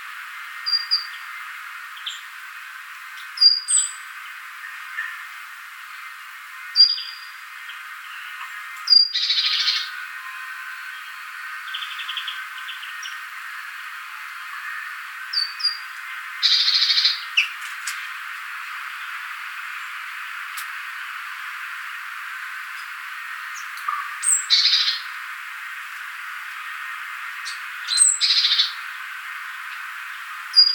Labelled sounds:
Great Tit (Parus major)